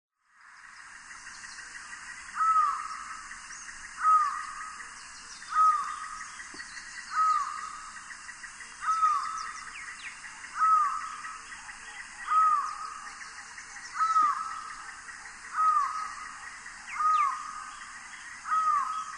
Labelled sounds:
Congo Serpent Eagle (Circaetus spectabilis)
- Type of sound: call
- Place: Kakum National Park, Ghana
- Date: 2022-03-22 08:00